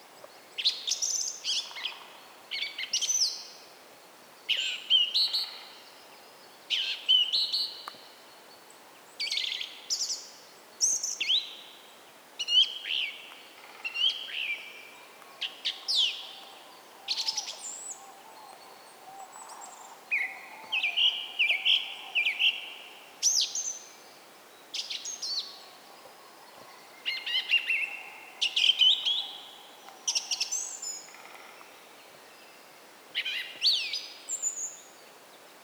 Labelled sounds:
Song Thrush (Turdus philomelos)
- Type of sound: song
- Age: adult
- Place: Kärevere, Türi Parish, Järva County, Estonia
- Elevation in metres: 70
- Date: 2024-03-27 06:30